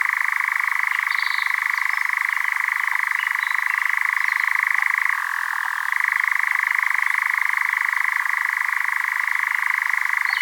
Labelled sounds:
European Nightjar (Caprimulgus europaeus)
- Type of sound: song